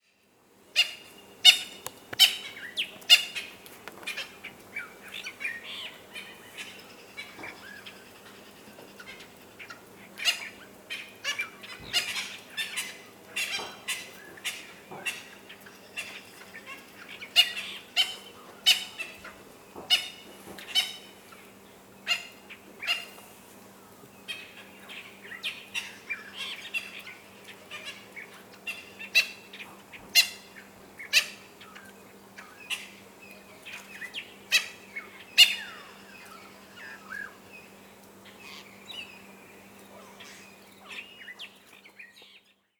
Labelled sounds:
Natal Spurfowl (Pternistis natalensis)
- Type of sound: call
- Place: Notten's Bush Camp, South Africa
- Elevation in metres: 300
- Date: 2012-09-16 17:00